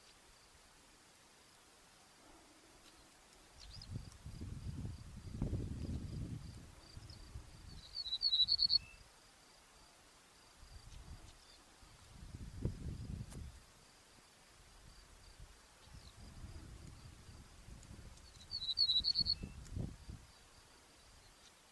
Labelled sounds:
Ortolan Bunting (Emberiza hortulana)
- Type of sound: song